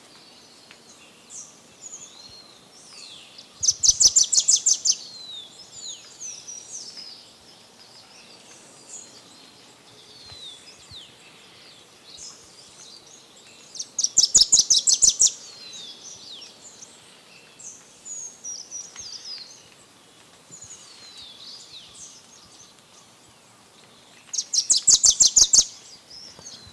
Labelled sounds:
Wilson's Warbler (Cardellina pusilla)
- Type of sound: song